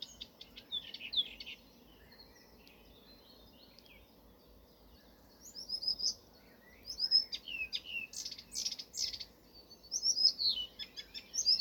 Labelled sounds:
Blyth's Reed Warbler (Acrocephalus dumetorum)
- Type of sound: song